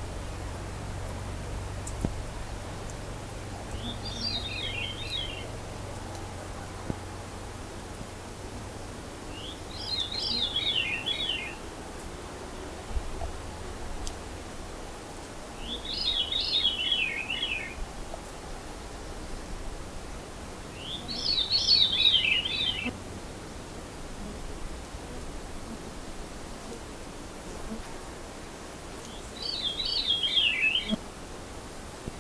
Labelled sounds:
Veery (Catharus fuscescens)